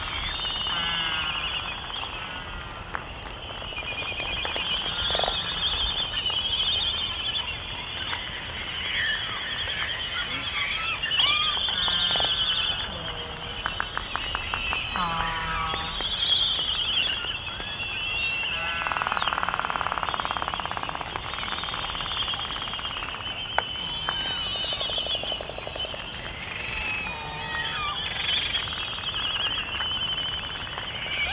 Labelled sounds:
Laysan Albatross (Phoebastria immutabilis)
- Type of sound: call